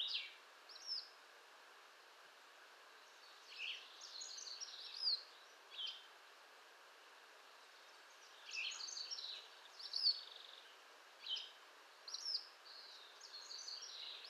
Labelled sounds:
Eared Quetzal (Euptilotis neoxenus)